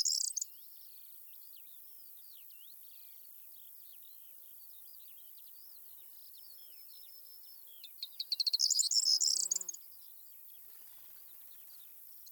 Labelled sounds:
Corn Bunting (Emberiza calandra)
- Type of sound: song